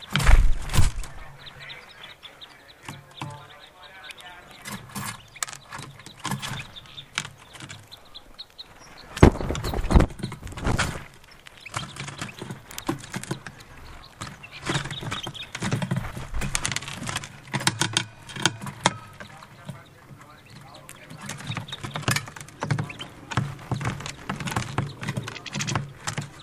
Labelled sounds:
European Goldfinch (Carduelis carduelis)